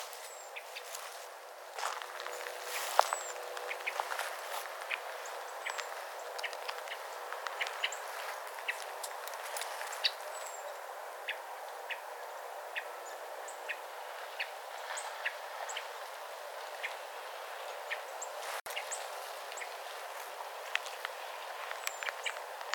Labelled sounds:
Hermit Thrush (Catharus guttatus)
- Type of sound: call, chup and seer
- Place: Sandy Hook, Monmouth Co., NJ, United States
- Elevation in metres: 0
- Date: 2020-11-27 07:00